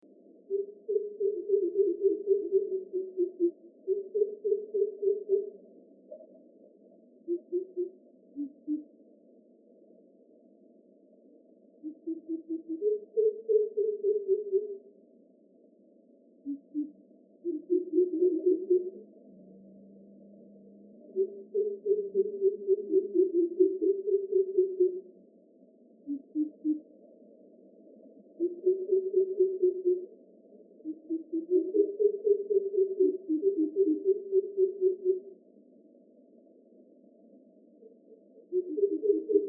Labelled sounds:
Greater Coucal (Centropus sinensis)
- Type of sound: call, song
- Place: Aldona, North Goa, Goa, India
- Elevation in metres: 0
- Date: 2012-08-08 13:44
- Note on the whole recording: More than one bird